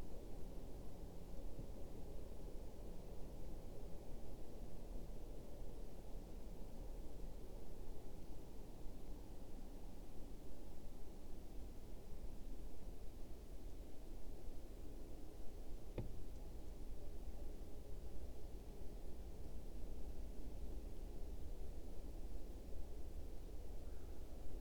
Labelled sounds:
Great Grey Owl (Strix nebulosa)
- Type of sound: song